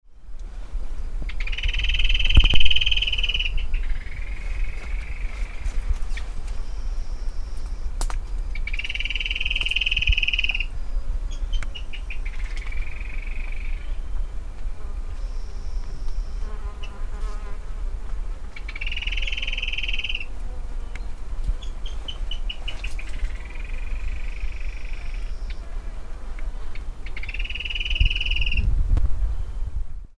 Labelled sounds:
Trilling Gnatwren (Ramphocaenus melanurus)
- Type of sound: song
- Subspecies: griseodorsalis
- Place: RNA Arrierito Antioqueño, Anorí, Antioquia, Colombia
- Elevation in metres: 1700
- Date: 2010-01-27 11:35
- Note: After playback. In somewhat stunted ridge-top forest. Same bird as previous recording. Second bird giving different song in BG